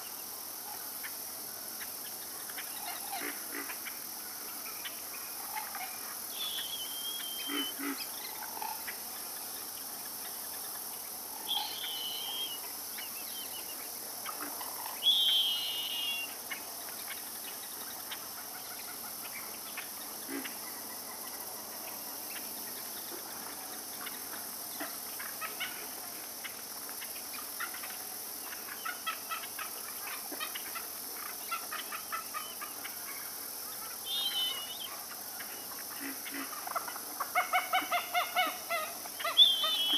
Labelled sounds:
Common Gallinule (Gallinula galeata)